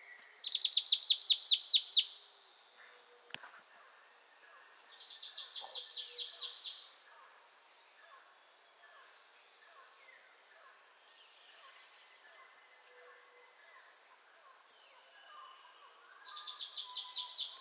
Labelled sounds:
Black-throated Antbird (Myrmophylax atrothorax)